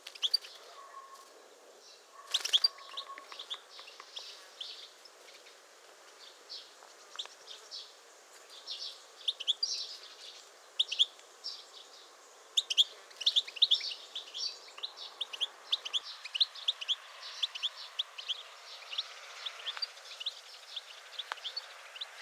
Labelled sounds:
European Goldfinch (Carduelis carduelis)
- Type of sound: call, flight call
- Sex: male, uncertain
- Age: adult
- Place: Fay-en-Montagne, Jura, Bourgogne-Franche-Comté, France
- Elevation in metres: 550
- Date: 2020-07-23 10:30